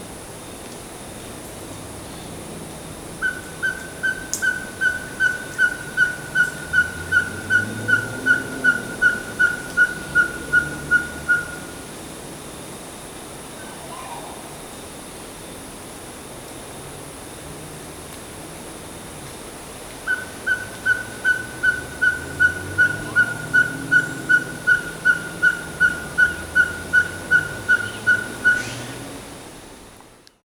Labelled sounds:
Ferruginous Pygmy Owl (Glaucidium brasilianum)
- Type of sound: song